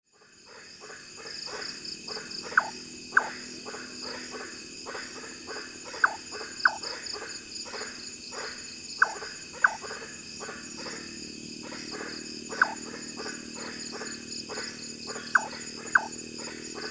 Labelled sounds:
Large-tailed Nightjar (Caprimulgus macrurus)
- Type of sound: song
- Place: Lolobata National Park, Binagara Halmahera, Indonesia
- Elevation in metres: 190
- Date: 2015-01-03 22:00